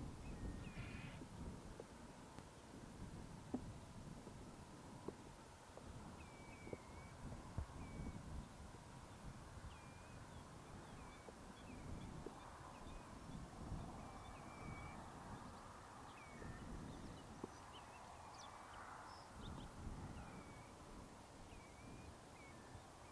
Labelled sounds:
Common Redshank (Tringa totanus)
- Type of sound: call